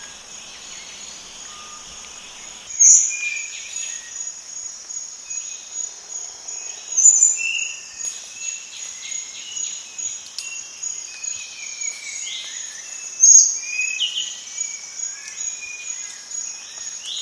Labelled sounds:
Sunda Blue Flycatcher (Cyornis caerulatus)
- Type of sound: song
- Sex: male
- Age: adult
- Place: Borneo Rainforest Lodge, Danum Valley, Sabah, Malaysia
- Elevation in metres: 150
- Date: 2016-05-13 08:00